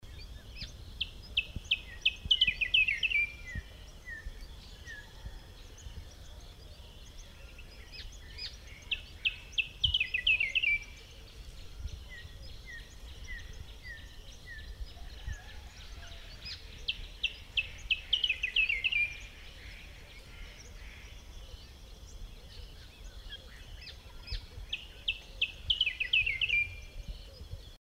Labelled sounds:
Moustached Grass Warbler (Melocichla mentalis)
- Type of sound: song
- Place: Kinjila, Angola
- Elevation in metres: 1100
- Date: 2019-09-21 16:30